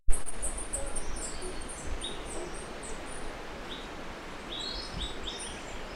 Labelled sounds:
Black-headed Tanager (Stilpnia cyanoptera)
- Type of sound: call
- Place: Caracaraí, Roraima, Brazil
- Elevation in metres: 700
- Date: 2016-02-02 08:00